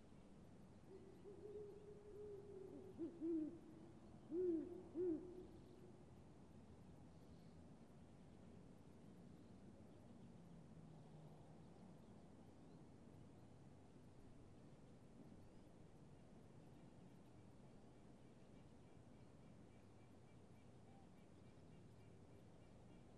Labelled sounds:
Great Horned Owl (Bubo virginianus)
- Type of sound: call